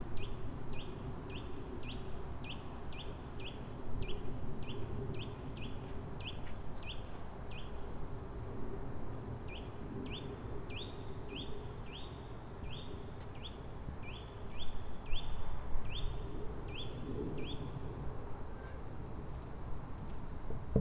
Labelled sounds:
Eurasian Nuthatch (Sitta europaea)
- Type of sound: call, song
- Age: adult
- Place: Mata da Machada, Portugal
- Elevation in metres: 10
- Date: 2023-03-17 15:22